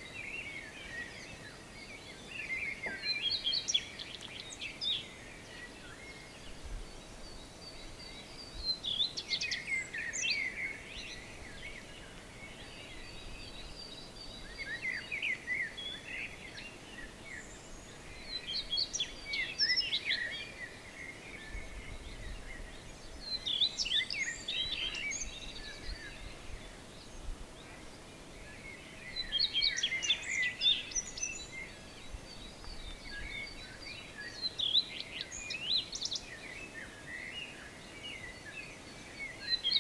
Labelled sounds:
Common Redstart (Phoenicurus phoenicurus)
- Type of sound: song